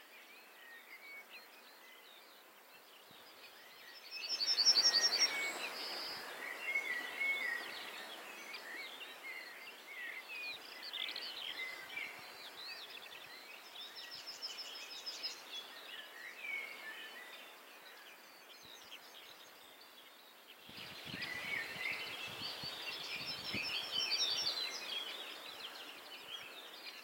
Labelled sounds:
Eurasian Skylark (Alauda arvensis)
- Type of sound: song